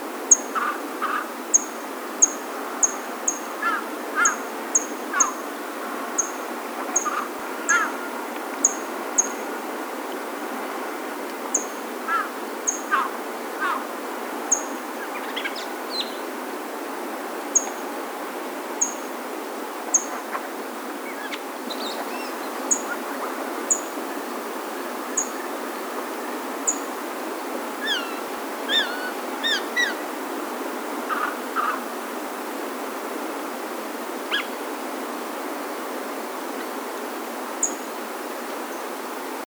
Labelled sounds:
Sichuan Jay (Perisoreus internigrans)